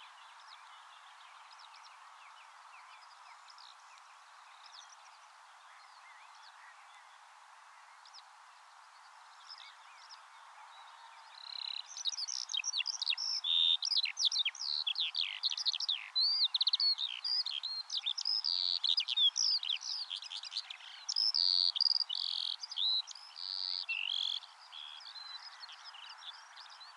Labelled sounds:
Eurasian Skylark (Alauda arvensis)
- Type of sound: song